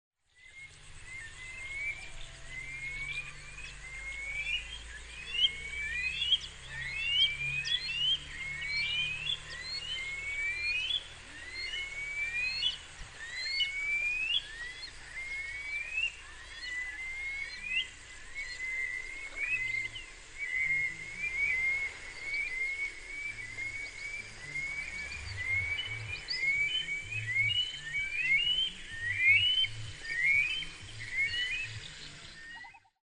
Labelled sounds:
White-throated Rail (Dryolimnas cuvieri)
- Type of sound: song
- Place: Ankarafantsika NP, Mahajanga, Madagascar
- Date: 2012-10-09 17:30